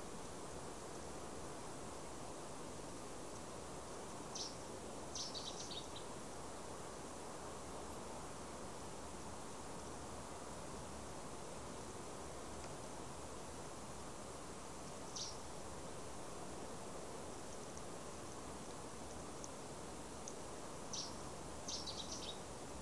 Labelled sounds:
Cetti's Warbler (Cettia cetti)
- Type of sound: song